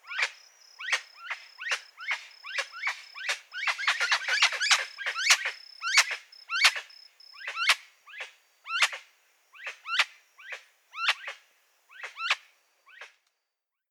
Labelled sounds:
Colombian Chachalaca (Ortalis columbiana)
- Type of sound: alarm call, call
- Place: RNA Arrierito Anqioqueño, Anorí, Antioquia, Colombia
- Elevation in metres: 1600
- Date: 2020-03-08 16:30